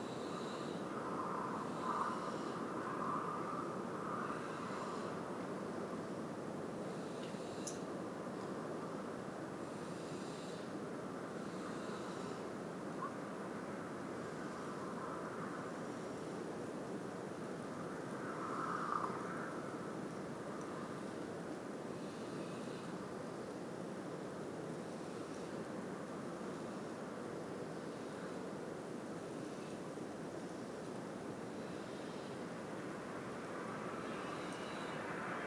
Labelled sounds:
Western Barn Owl (Tyto alba)